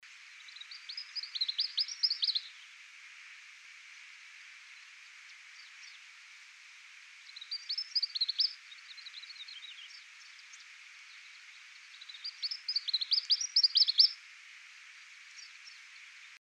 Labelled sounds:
Victorin's Warbler (Cryptillas victorini)
- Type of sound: song
- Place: St Lowry's Pass, Western Cape, South Africa
- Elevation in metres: 500
- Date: 2019-10-19 09:03